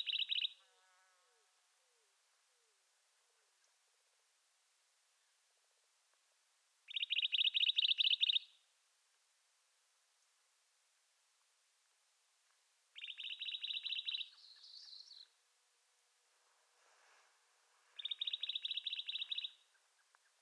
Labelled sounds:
Juniper Titmouse (Baeolophus ridgwayi)